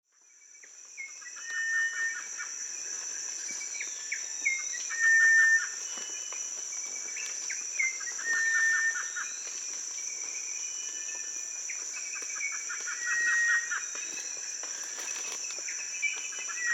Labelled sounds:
Brown Illadopsis (Illadopsis fulvescens)
- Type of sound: song
- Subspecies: gularis
- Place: Ankasa NR, Ghana
- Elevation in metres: 100
- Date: 2017-11-09 06:54